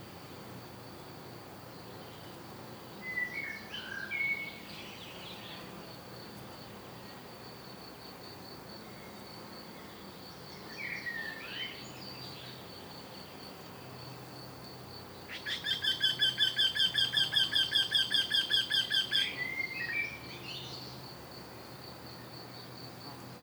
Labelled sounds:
Eurasian Wryneck (Jynx torquilla)
- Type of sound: song